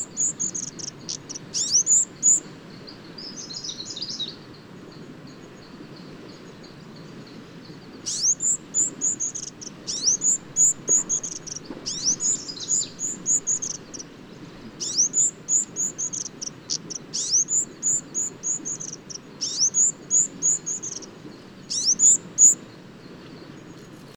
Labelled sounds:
Common Jery (Neomixis tenella)
- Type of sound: song